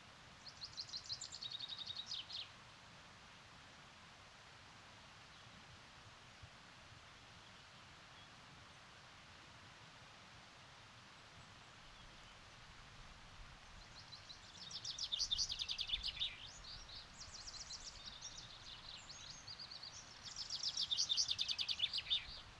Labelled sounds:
Common Chaffinch (Fringilla coelebs)